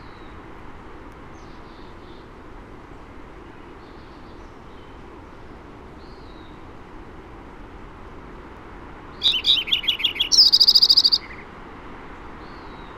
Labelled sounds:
Lincoln's Sparrow (Melospiza lincolnii)
- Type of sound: song